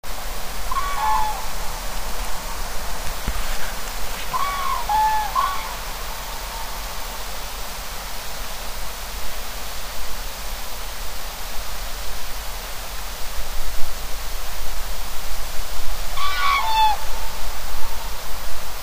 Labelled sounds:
Common Crane (Grus grus)
- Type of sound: call, flight call
- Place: Saarijärvi, Saarijärvi-Viitasaari sub-region, Central Finland, Finland
- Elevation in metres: 150
- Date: 2019-08-19 11:00
- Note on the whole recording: A pair was flying over a barley field